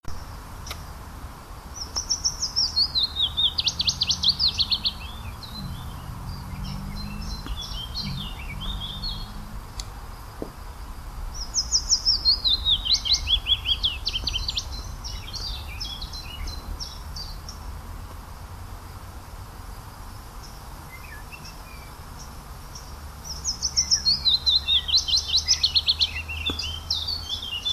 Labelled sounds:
Willow Warbler (Phylloscopus trochilus)
- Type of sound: song
- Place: Saint-Louis, Haut-Rhin, Grand Est, France
- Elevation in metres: 260
- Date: 2018-05-21 17:00